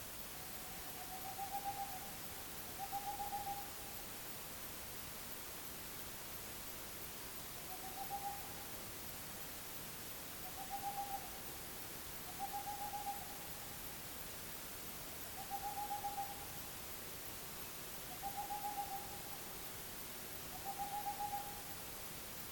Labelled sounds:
Boreal Owl (Aegolius funereus)